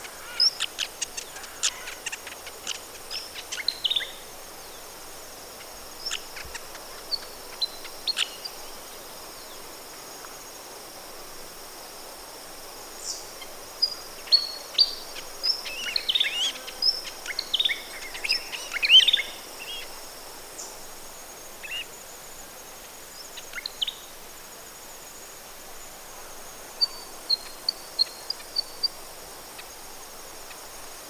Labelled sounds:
Willie Wagtail (Rhipidura leucophrys)
- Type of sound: song